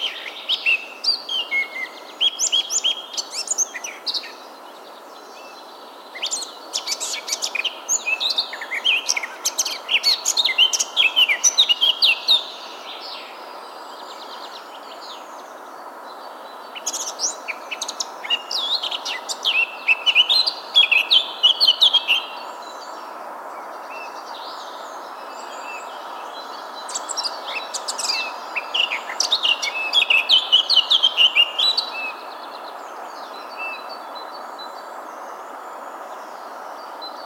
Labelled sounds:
Eurasian Blackcap (Sylvia atricapilla)
- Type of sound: song